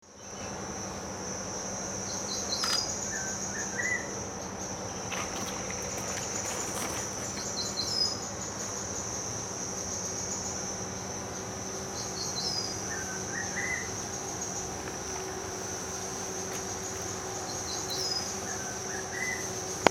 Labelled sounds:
White-breasted Wood Wren (Henicorhina leucosticta)
- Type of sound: call, song, piscuis
- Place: Briceño, Briceño, Antioquia, Colombia
- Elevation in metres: 566
- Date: 2015-06-20 06:30